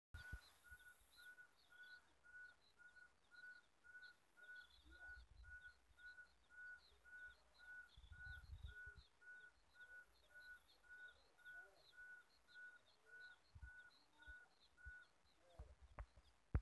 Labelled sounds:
Pearl-spotted Owlet (Glaucidium perlatum)
- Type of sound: call
- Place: kwakilusu, oloitoktok, Kenya
- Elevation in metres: 1400
- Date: 2017-10-27 22:11
- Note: bird heard calling from a riverine woodland